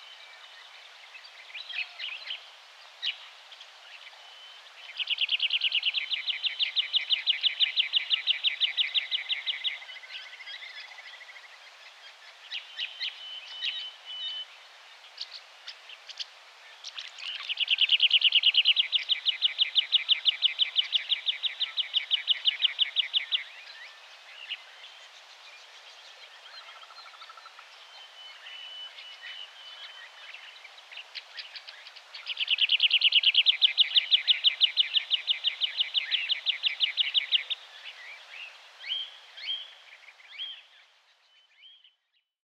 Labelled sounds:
White-winged Triller (Lalage tricolor)
- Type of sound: song